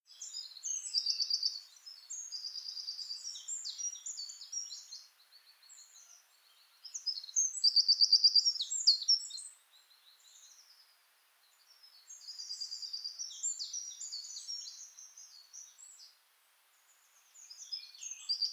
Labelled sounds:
Eurasian Wren (Troglodytes troglodytes)
- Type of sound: song
- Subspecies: troglodytes
- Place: Hobokense Polder, Antwerpen, Belgium
- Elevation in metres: 0
- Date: 2017-07-19 08:00